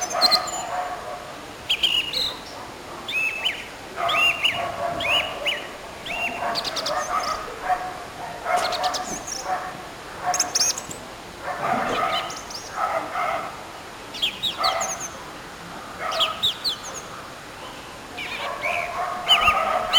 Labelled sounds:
Song Thrush (Turdus philomelos)
- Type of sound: song